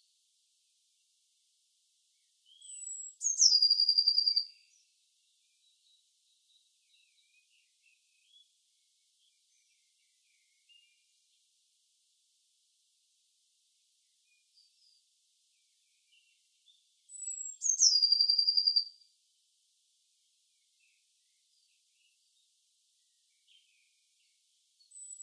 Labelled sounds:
Eurasian Blue Tit (Cyanistes caeruleus)
- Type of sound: song